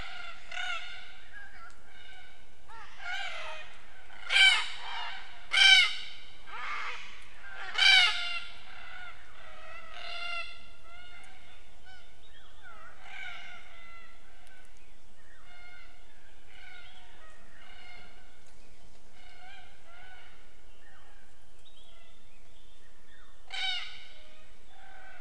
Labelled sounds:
Red-tailed Black Cockatoo (Calyptorhynchus banksii)
- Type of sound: song